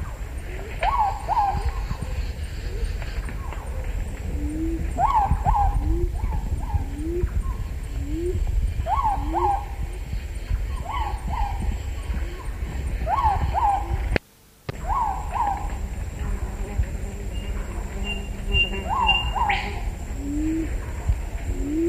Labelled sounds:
Superb Pitta (Pitta superba)
- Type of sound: call